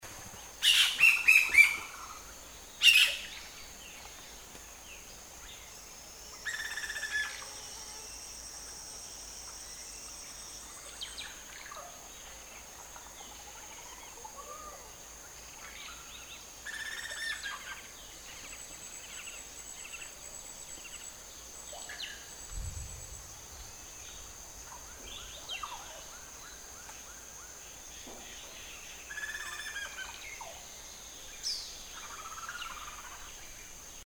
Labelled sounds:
Cream-colored Woodpecker (Celeus flavus)
- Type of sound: call
- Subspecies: flavus
- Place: Finca San Jorge, Morelia/Caquetá, Colombia
- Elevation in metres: 240
- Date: 2021-03-06 11:30